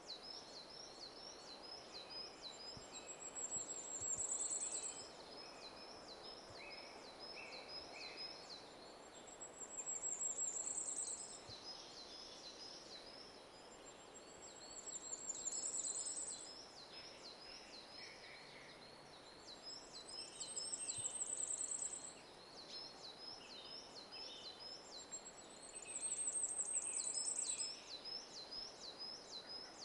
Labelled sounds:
Common Firecrest (Regulus ignicapilla)
- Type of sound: song